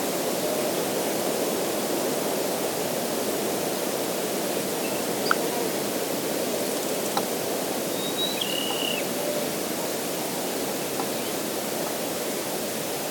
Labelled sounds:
African Rock Pipit (Anthus crenatus)
- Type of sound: song